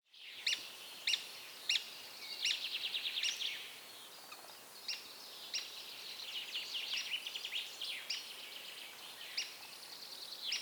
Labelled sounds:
Great Spotted Woodpecker (Dendrocopos major)
- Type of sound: call
- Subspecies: poelzami
- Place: Darkesh, Maneh Va Samalqan, North Khorasan Province, Iran
- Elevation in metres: 1700
- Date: 2022-04-29 14:30